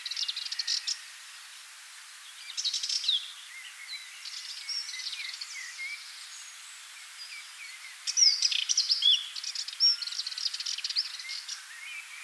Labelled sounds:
Sardinian Warbler (Curruca melanocephala)
- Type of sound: song